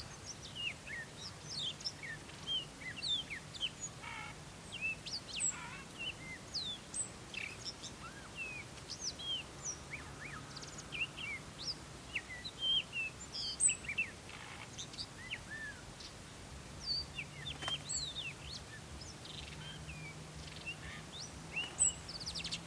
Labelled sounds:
Cape Rock Thrush (Monticola rupestris)
- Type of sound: song